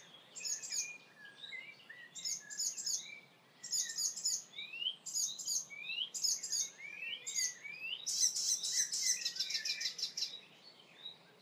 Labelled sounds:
Icterine Warbler (Hippolais icterina)
- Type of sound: song